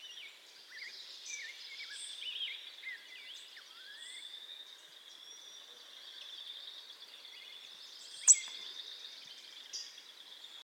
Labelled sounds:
American Redstart (Setophaga ruticilla)
- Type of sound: call